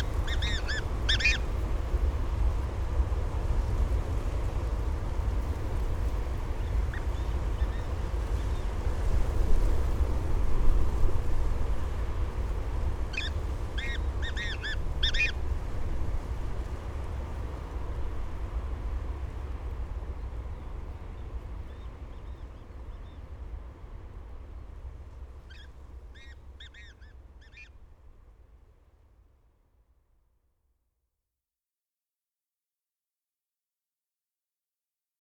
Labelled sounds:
Black Francolin (Francolinus francolinus)
- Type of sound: song